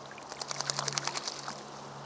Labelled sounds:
Smew (Mergellus albellus)
- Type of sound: flight call
- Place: Freneuse, Yvelines, Île-de-France, France
- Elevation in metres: 10
- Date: 2019-02-02 09:00